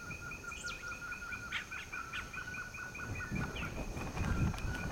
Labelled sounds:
Blue-crowned Trogon (Trogon curucui)
- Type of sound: song
- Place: Feijó, Acre - Gleba Afluente, Brazil
- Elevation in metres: 220
- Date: 2017-08-18 07:45